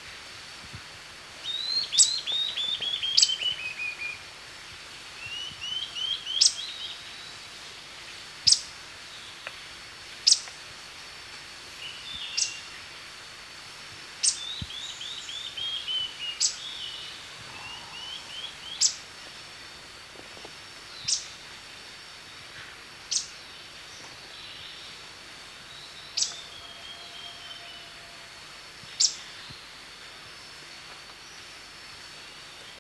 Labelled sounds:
Dusky Leaftosser (Sclerurus obscurior)
- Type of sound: call